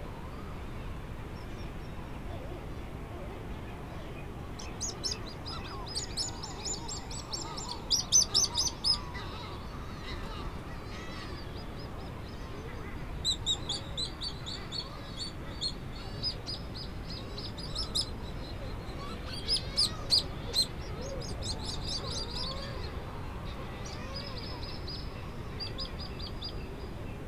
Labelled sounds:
Black-winged Petrel (Pterodroma nigripennis)
- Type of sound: flight call